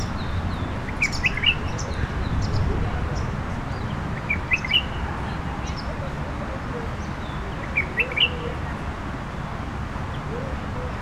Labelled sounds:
White-eared Bulbul (Pycnonotus leucotis)
- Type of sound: birds
- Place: Tehran, Tehran, Tehran Province, Iran
- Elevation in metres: 1300
- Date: 2016-12-30 08:30
- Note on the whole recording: The park was beside of highway so it was a little noisy, but in this sound track you hear white-eared bulbul is singing clearly, in addition white wagtail sound is hear able in background too